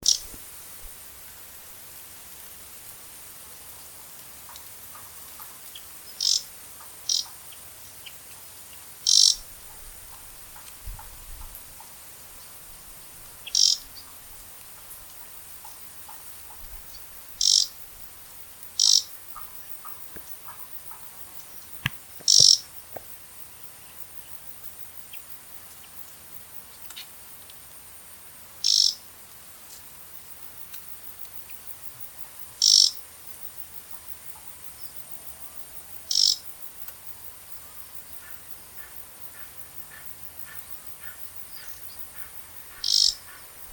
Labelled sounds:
Taiga Flycatcher (Ficedula albicilla)
- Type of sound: call
- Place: Lam Toiting (near Bangkok), Nong Chok, Bangkok, Thailand
- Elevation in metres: 0
- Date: 2023-11-10 10:00